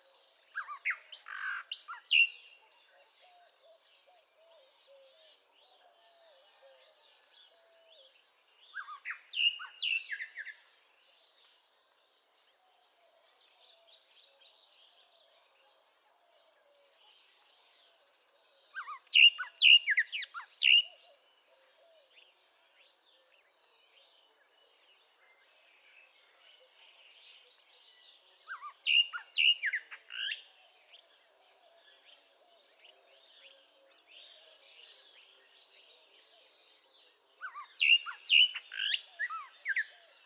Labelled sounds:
Blue Mockingbird (Melanotis caerulescens)
- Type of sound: song
- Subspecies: caerulescens
- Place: San Pablo Etla, San Pablo Etla, Oaxaca, Mexico
- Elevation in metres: 1700
- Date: 2021-04-13 07:30